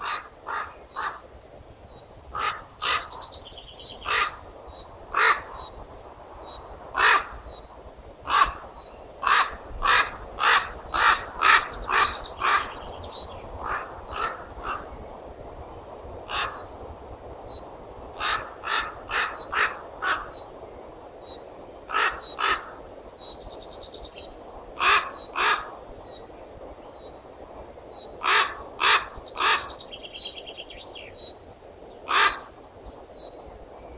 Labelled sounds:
Northern Raven (Corvus corax)
- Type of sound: call